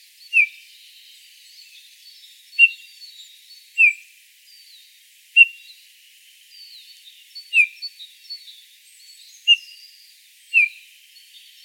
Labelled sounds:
Eurasian Bullfinch (Pyrrhula pyrrhula)